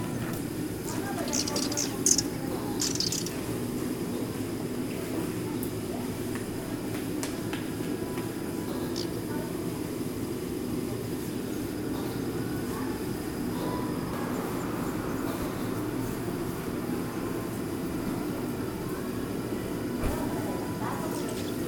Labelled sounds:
Bornean Swiftlet (Collocalia dodgei)
- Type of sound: call
- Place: Gunung Alab Sabah, Malaysia
- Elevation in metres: 2000
- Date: 2018-05-08 09:30